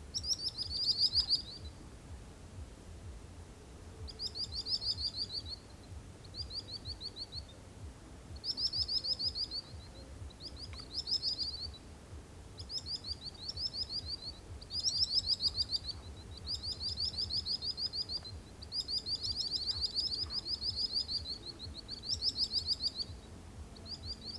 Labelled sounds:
Common Sandpiper (Actitis hypoleucos)
- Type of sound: call